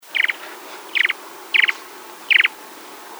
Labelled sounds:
Rusty-backed Antwren (Formicivora rufa)
- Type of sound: song
- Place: Guiné, Bahia, Brazil
- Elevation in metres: 1000
- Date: 1999-05-10 06:05